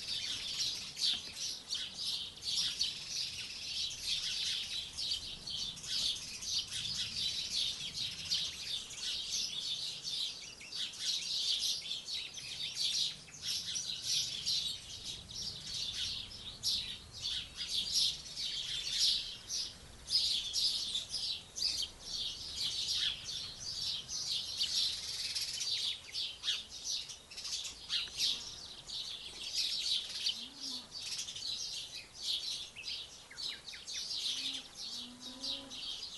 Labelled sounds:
House Sparrow (Passer domesticus)